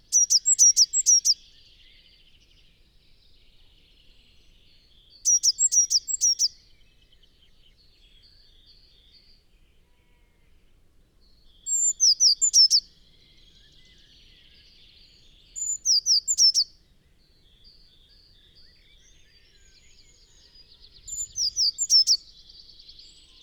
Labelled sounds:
Eurasian Blue Tit (Cyanistes caeruleus)
- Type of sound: song